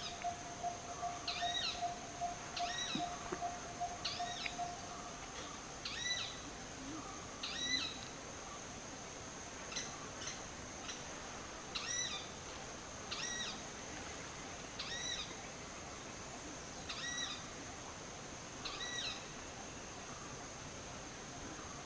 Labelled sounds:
Heart-spotted Woodpecker (Hemicircus canente)